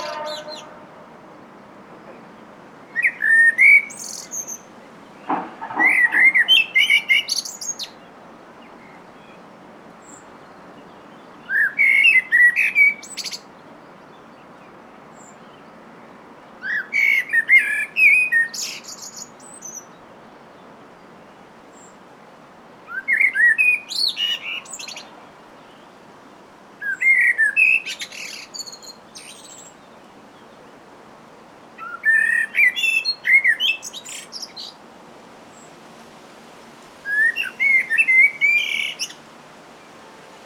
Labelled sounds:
Common Blackbird (Turdus merula)
- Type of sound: song